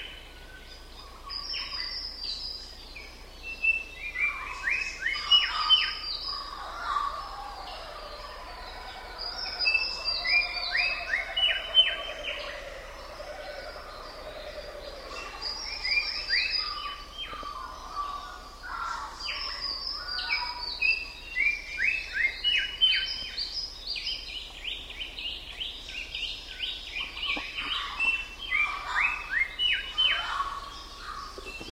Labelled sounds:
Grey Whistler (Pachycephala simplex)
- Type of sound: song